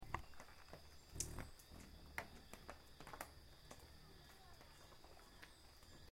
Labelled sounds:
Crowned Woodnymph (Thalurania colombica)
- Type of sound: call
- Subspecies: hypochlora
- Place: Milpe, Pichincha, Ecuador
- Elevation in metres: 1100
- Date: 2009-10-21 17:30